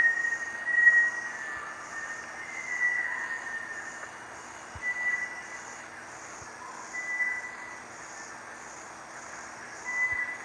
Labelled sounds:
Bartlett's Tinamou (Crypturellus bartletti)